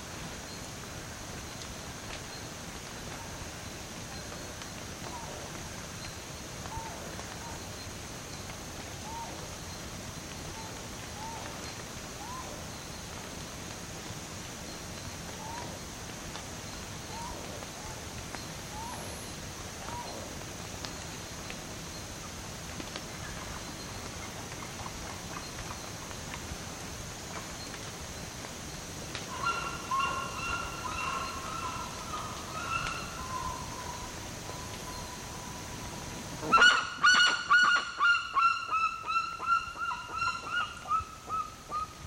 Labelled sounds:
Crested Guan (Penelope purpurascens)
- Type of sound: call